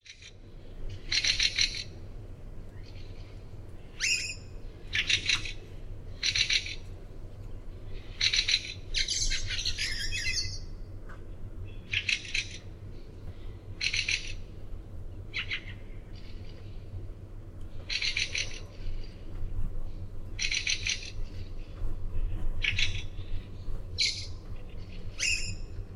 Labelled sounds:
Fieldfare (Turdus pilaris)
- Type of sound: song
- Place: Taberg station, Jönköping, Jönköpings län, Sweden
- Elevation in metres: 220
- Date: 2019-05-28 03:00